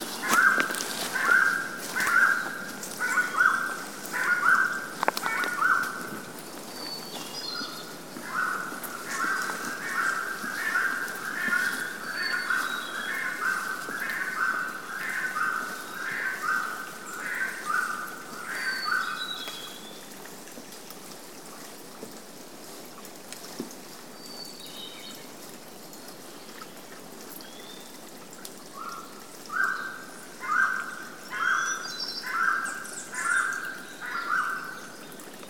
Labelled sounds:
Buffy-crowned Wood Partridge (Dendrortyx leucophrys)
- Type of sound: song
- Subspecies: hypospodius
- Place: Volcan Irazu National Park, Costa Rica
- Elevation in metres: 3400
- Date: 2019-07-28 07:50